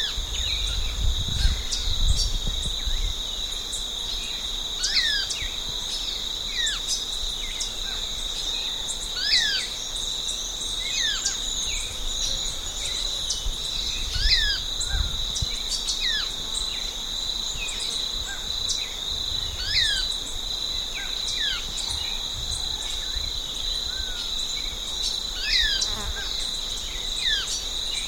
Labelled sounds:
Maranon Spinetail (Synallaxis maranonica)
- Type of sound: territorial calling?